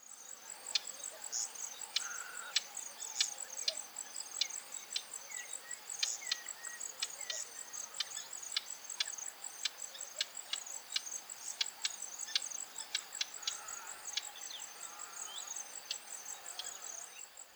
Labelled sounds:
Eastern Subalpine Warbler (Curruca cantillans)
- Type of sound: call
- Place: Lagune de Somone, Thiès, Senegal
- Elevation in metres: 0
- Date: 2017-10-10 07:30